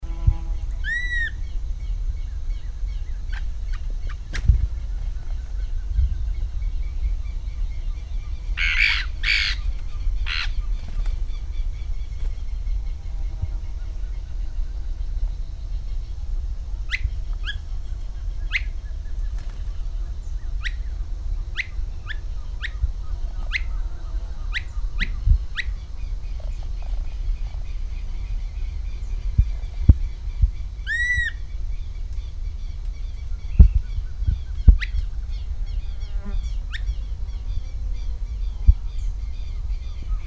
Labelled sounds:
Dusky-capped Flycatcher (Myiarchus tuberculifer)
- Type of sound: call, song, wing noise
- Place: Marliéria, Marliéria, Minas Gerais, Brazil
- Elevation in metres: 550
- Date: 2015-10-17 06:00